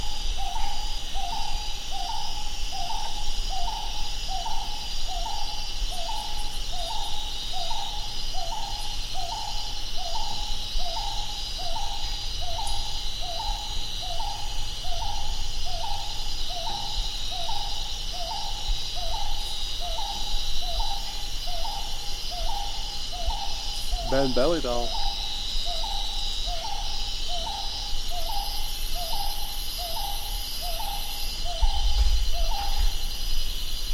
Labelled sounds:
Marbled Wood Quail (Odontophorus gujanensis)
- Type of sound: song
- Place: Mirador de Lumbaqui, Sucumbios, Ecuador
- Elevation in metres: 950
- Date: 2012-03-26 18:25